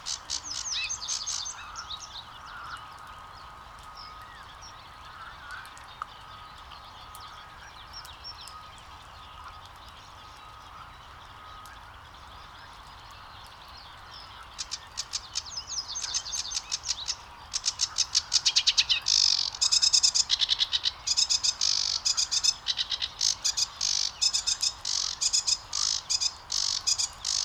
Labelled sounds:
Sedge Warbler (Acrocephalus schoenobaenus)
- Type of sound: song